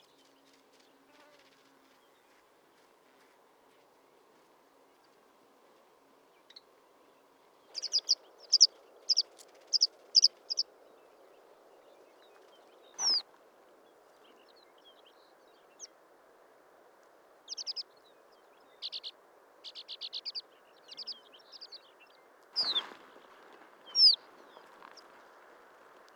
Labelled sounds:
Horned Lark (Eremophila alpestris)
- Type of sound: call